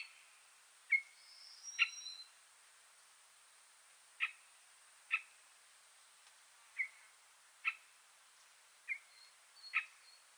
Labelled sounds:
Bullock's Oriole (Icterus bullockii)
- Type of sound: alarm call